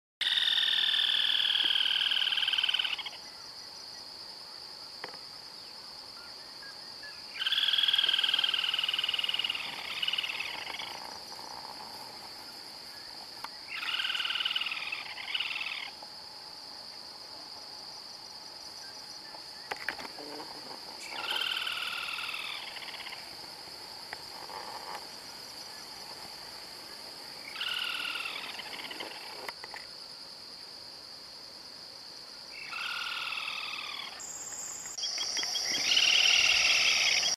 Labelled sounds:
Rufous-faced Crake (Laterallus xenopterus)
- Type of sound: song
- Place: Buritizeiro, MG, Brazil
- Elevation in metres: 660
- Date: 2013-05-23 08:30